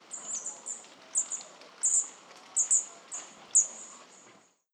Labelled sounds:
Hawfinch (Coccothraustes coccothraustes)
- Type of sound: flight call
- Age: adult, juvenile
- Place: Umeå stad, Västerbottens län, Sweden
- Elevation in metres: 10
- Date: 2021-07-11 09:00
- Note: Adult bird with juvenile